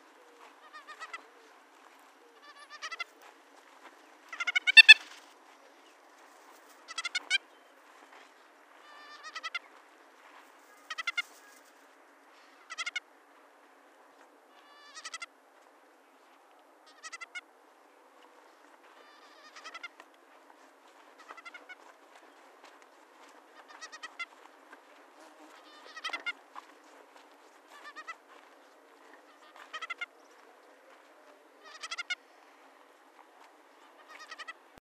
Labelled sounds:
Peruvian Thick-knee (Burhinus superciliaris)
- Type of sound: call